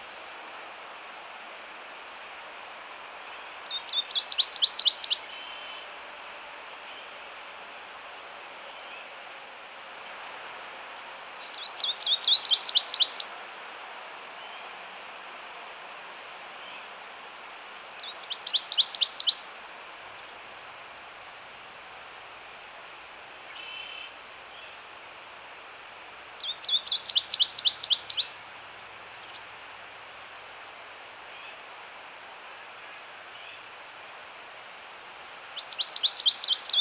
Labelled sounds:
American Goldfinch (Spinus tristis)
- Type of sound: song